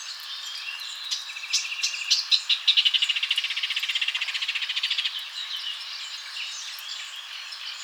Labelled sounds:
Western Olivaceous Warbler (Iduna opaca)
- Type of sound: call
- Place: Herdade da Alfarofia, Elvas, Portalegre, Portugal
- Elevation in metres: 170
- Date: 2022-06-16 07:30